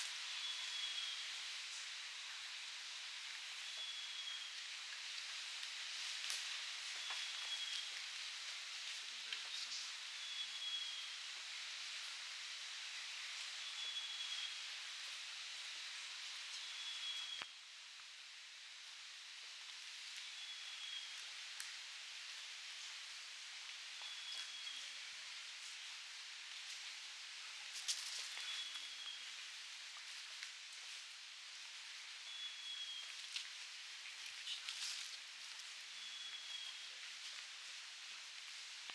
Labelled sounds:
Eyebrowed Wren-Babbler (Napothera epilepidota)
- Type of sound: song